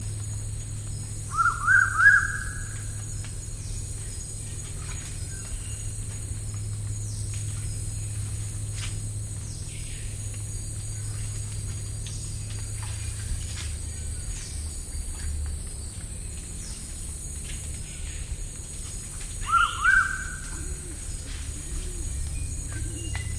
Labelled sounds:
Pacific Koel (Eudynamys orientalis)
- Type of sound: song
- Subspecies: cyanocephalus
- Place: East Levee, Freeport, Papua, Indonesia
- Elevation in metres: 20
- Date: 1997-02-11 07:52